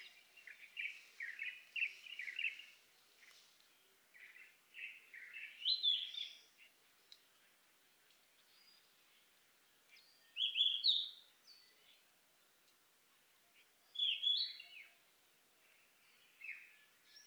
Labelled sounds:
Yellow-rumped Flycatcher (Ficedula zanthopygia)
- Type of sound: song